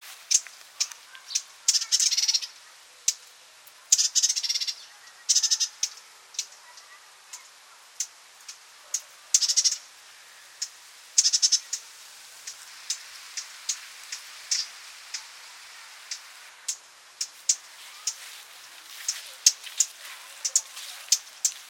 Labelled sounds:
Lesser Whitethroat (Curruca curruca)
- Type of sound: call
- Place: Szczecin, Western Pomerania, Poland
- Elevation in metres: 60
- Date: 2019-07-14 13:00
- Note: family group